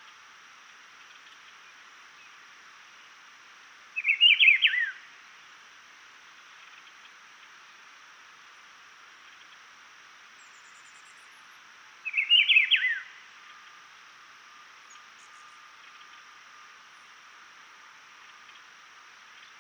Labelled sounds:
Rufous-browed Peppershrike (Cyclarhis gujanensis)
- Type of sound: call